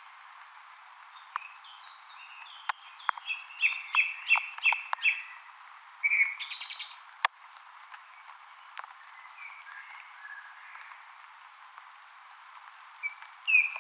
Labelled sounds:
Song Thrush (Turdus philomelos)
- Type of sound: song